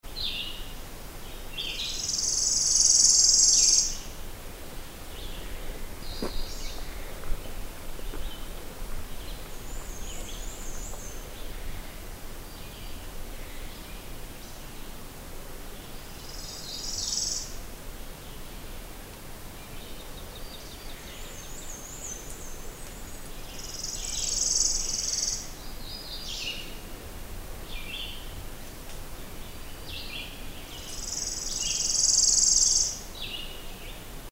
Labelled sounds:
Worm-eating Warbler (Helmitheros vermivorum)
- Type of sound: song
- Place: Schoolhouse Gap Trail, Great Smoky Mountains National Park, Tennessee, United States
- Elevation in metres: 500
- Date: 2011-05-25